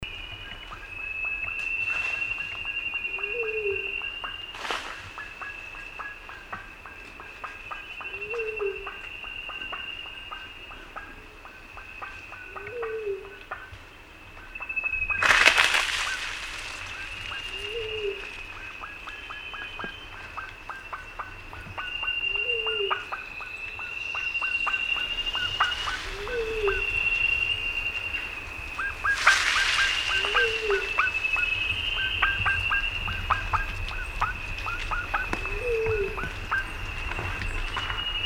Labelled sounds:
Band-tailed Guan (Penelope argyrotis)
- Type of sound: song
- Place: Magdalena: San Lorenzo ridge, Sierra Nevada de Santa Marta, Colombia
- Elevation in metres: 2700
- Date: 2019-06-03 07:25
- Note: Soft contact calls of a single bird while feeding, some 20m away from me at eye level